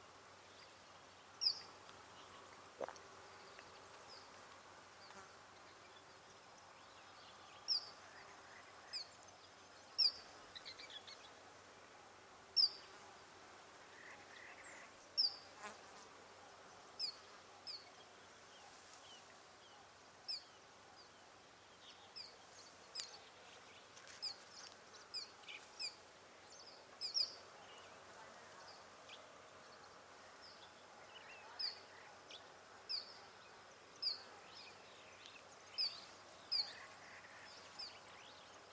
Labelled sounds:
Grey-capped Social Weaver (Pseudonigrita arnaudi)